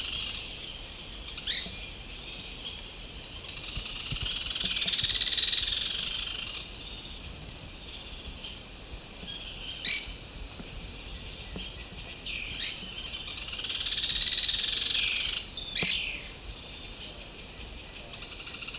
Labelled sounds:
Buff-browed Foliage-gleaner (Syndactyla rufosuperciliata)